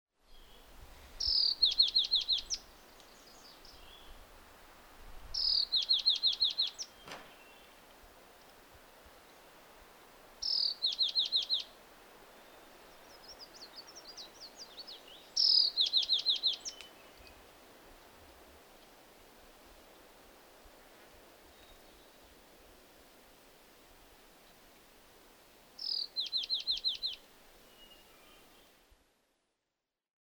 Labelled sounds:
Yellow-eyed Junco (Junco phaeonotus)
- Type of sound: song
- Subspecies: palliatus
- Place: Morse Canyon, Chiricahua Mtns, Cochise County, Arizona, United States
- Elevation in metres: 2100
- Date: 2017-05-28 15:35
- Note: Mixed oak-conifer forest